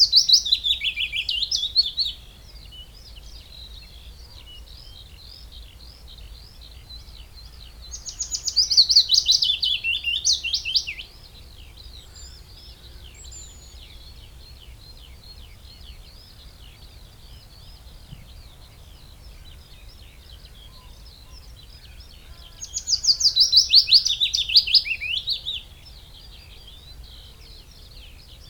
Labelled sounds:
Willow Warbler (Phylloscopus trochilus)
- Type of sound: song